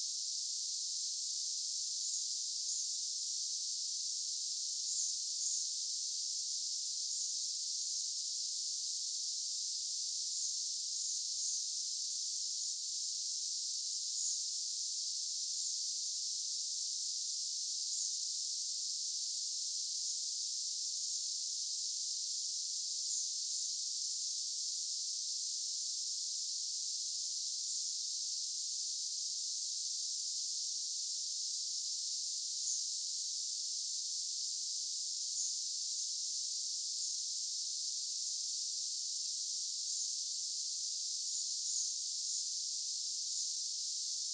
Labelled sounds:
Hawfinch (Coccothraustes coccothraustes)
- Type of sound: call